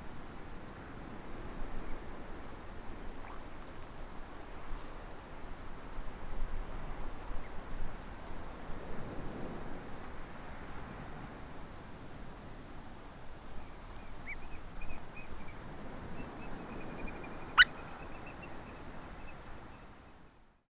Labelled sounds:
American Oystercatcher (Haematopus palliatus)
- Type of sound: call
- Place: Paracas peninsula, Ica, Peru
- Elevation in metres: 220
- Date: 2016-12-06
- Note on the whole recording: Soft calls omitted by adult to pullus